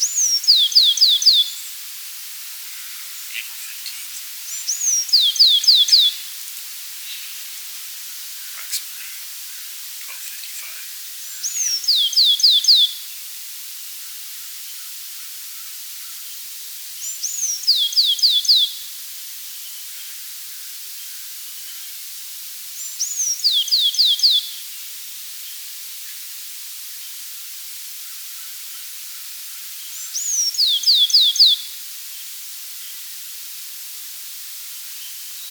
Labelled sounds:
Bewick's Wren (Thryomanes bewickii)